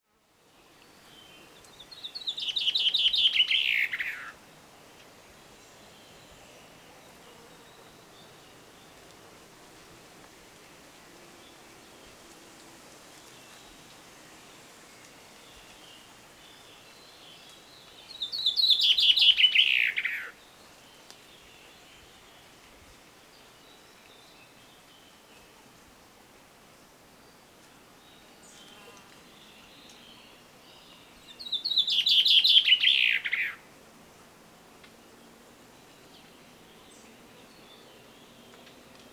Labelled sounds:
Common Chaffinch (Fringilla coelebs)
- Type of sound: song
- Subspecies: moreletti
- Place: Azores, Portugal
- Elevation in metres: 500
- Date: 2015-07-05 10:30